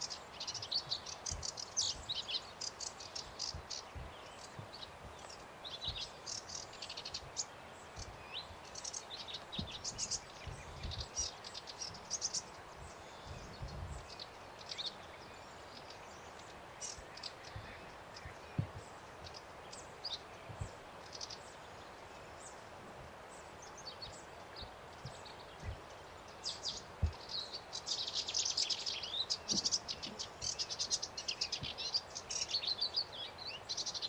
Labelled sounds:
Sedge Warbler (Acrocephalus schoenobaenus)
- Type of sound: song